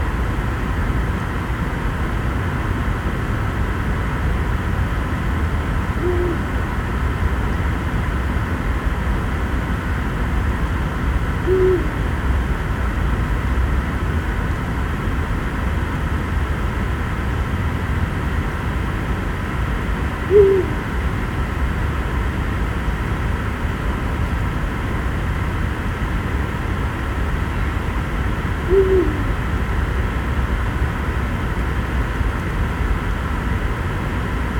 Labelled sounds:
Eurasian Eagle-Owl (Bubo bubo)
- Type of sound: song
- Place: Montpellier, Hérault, Occitanie, France
- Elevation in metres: 80
- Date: 2019-11-10 23:30